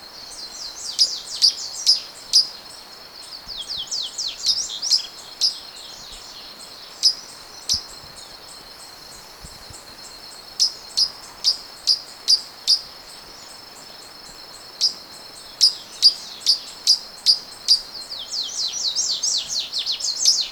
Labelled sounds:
Brown Violetear (Colibri delphinae)
- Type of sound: song